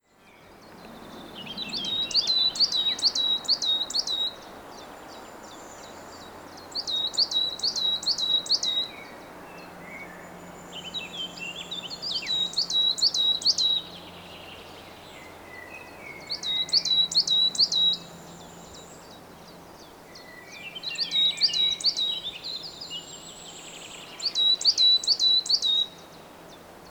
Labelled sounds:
Coal Tit (Periparus ater)
- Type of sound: song
- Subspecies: ater
- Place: Saint-Agnan-en-Vercors, Drôme, Rhône-Alpes, France
- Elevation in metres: 1500
- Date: 2015-06-19 17:00